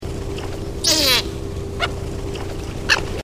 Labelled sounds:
Caspian Gull (Larus cachinnans)
- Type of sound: call
- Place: Iseo (near Clusane), Provincia di Brescia, Lombardia, Italy
- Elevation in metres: 180
- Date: 2016-02-06 15:40
- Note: 2nd-winter